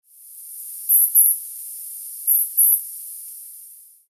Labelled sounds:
Black Jacobin (Florisuga fusca)
- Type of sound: song
- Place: PN Itatiaia-Hotel Simon, Rio de Janeiro, Brazil
- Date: 2004-02-25